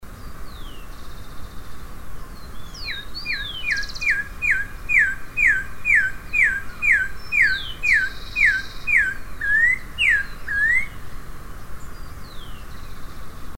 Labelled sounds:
Venezuelan Troupial (Icterus icterus)
- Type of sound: Song
- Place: Humedal de Cordoba, Bogota, Cundinamarca, Colombia
- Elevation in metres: 2600
- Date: 2007-08-10 10:15